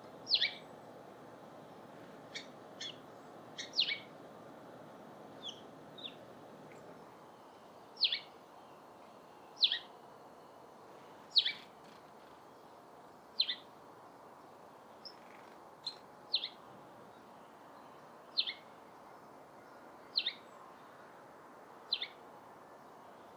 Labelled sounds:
House Sparrow (Passer domesticus)
- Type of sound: song